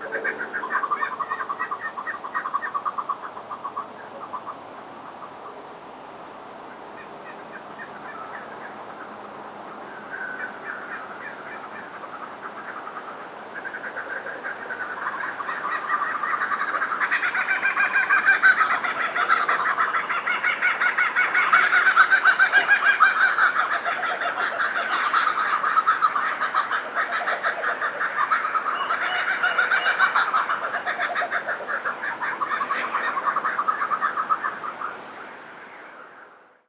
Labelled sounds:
Laughing Kookaburra (Dacelo novaeguineae)
- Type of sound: call